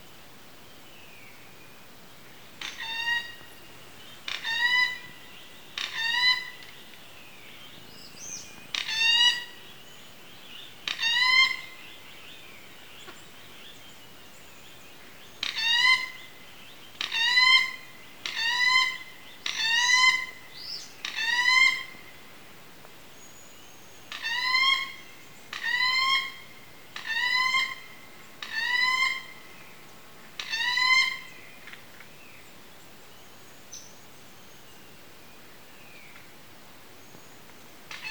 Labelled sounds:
Plate-billed Mountain Toucan (Andigena laminirostris)
- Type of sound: song
- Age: adult
- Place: Bellavista Cloud Forest Reserve, Ecuador
- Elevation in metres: 2200
- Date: 2019-09-24 07:50